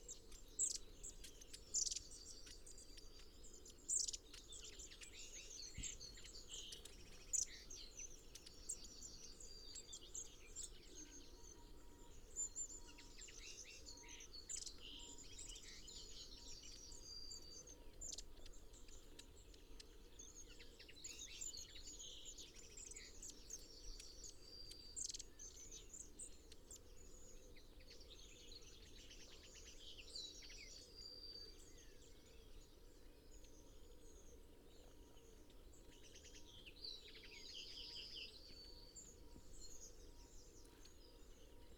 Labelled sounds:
Long-tailed Tit (Aegithalos caudatus)
- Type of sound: call